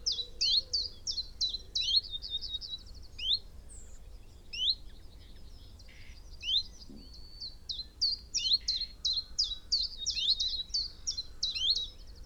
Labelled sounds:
Common Chiffchaff (Phylloscopus collybita)